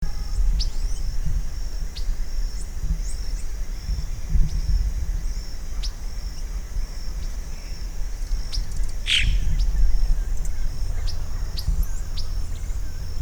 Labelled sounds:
Silver-beaked Tanager (Ramphocelus carbo)
- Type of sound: call
- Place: Ramal Seringal Cachoeira, Xapuri, Acre, Brazil
- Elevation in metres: 260
- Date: 2013-06-23 16:00